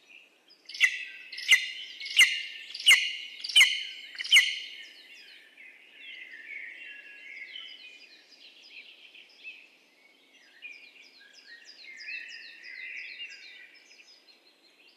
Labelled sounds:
Lesser Spotted Eagle (Clanga pomarina)
- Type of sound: call